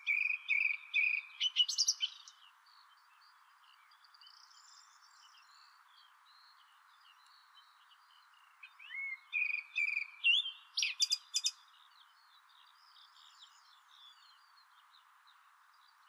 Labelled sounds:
Eurasian Blackcap (Sylvia atricapilla)